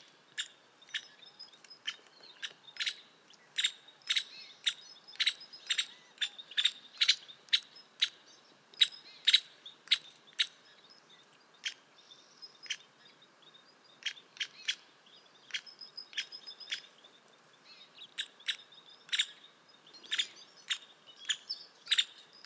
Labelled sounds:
Nuttall's Woodpecker (Dryobates nuttallii)
- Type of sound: call